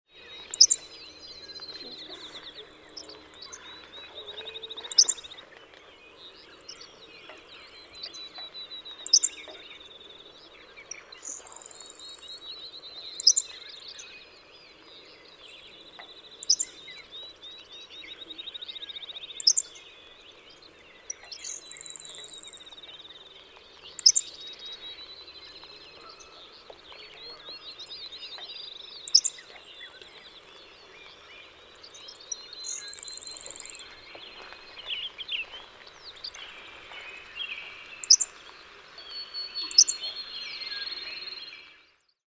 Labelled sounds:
Henslow's Sparrow (Centronyx henslowii)
- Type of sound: song
- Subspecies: henslowii
- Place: Beech Run Road, Preston Co., West Virginia, United States
- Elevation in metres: 630
- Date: 2010-05-02 9:30
- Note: Light rain noise filtered out